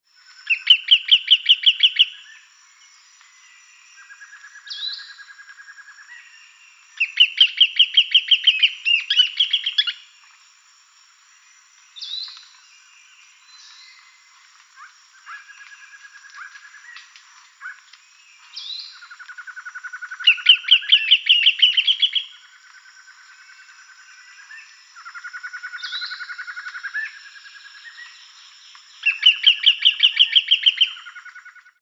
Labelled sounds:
Tinnmaurfugl (Cercomacra tyrannina)
- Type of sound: song
- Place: Pipeline Road, Colon, Panama
- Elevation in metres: 100
- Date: 2005-03-15